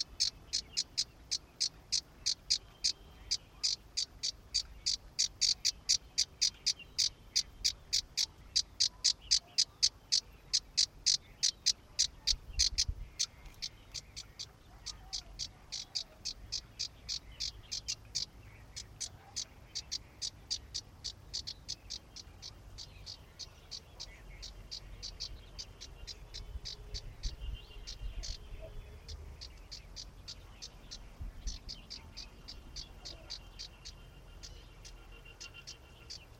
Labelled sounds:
Aberrant Bush Warbler (Horornis flavolivaceus)
- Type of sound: call